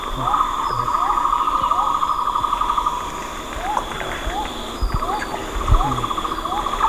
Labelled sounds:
Little Cuckoo-Dove (Macropygia ruficeps)
- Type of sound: song
- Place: Bedugul, Bali, Indonesia
- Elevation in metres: 1100
- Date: 1997-08-04
- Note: Barbets in foreground